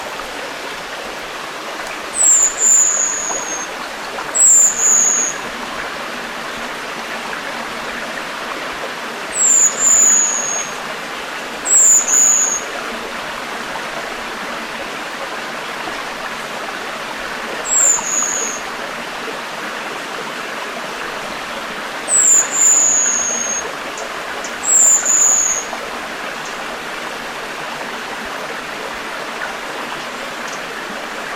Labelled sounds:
Sri Lanka Whistling Thrush (Myophonus blighi)
- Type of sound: call, song
- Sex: male
- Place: Nuwara Eliya, Nuwara Eliya, Central Province, Sri Lanka
- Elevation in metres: 2000
- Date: 2007-03-15 07:00
- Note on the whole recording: One male seen, but two birds heard calling. Including part of song